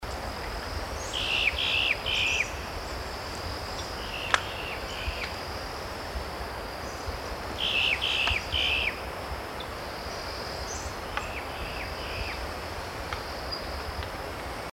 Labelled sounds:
Hooded Cuckooshrike (Coracina longicauda)
- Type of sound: song
- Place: 'Warili Lodge' near Tari, Southern Highlands, Papua New Guinea
- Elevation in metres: 2000
- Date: 2006-12-24 17:00
- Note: Tape ref. A 367-371